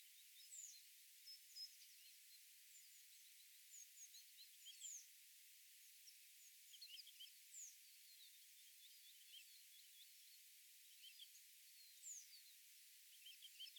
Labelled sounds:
Red-throated Pipit (Anthus cervinus)
- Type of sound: flight call
- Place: Leersum, Utrechtse Heuvelrug, Utrecht, Netherlands
- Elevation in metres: 10
- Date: 2023-09-26 09:30